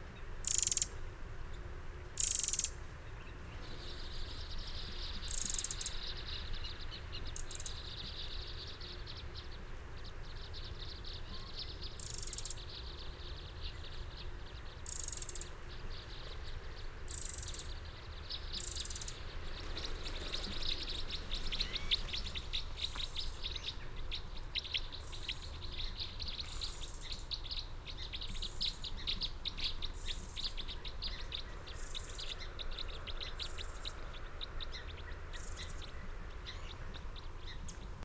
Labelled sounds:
Red Crossbill (Loxia curvirostra)
- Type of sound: call